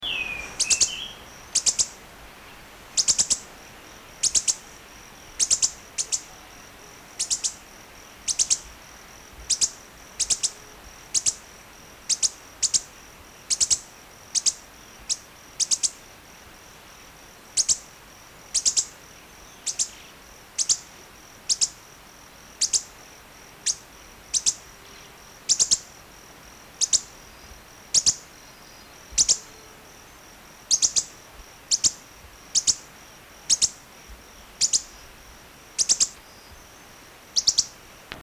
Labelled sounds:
Squamate Antbird (Myrmoderus squamosus)
- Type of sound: call
- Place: Santa Catarina; Salto do Pirai, near Joinville, Brazil
- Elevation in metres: 160
- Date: 1997-12-12